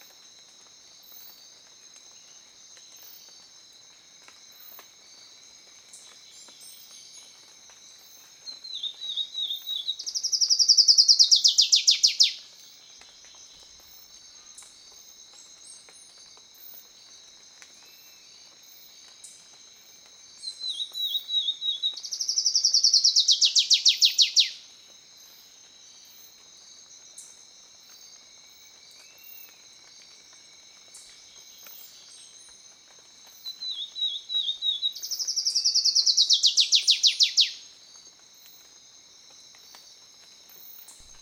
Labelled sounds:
Buff-rumped Warbler (Myiothlypis fulvicauda)
- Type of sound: song